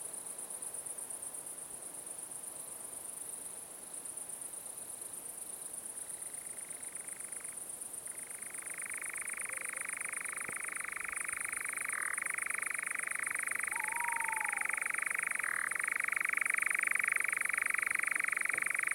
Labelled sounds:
European Nightjar (Caprimulgus europaeus)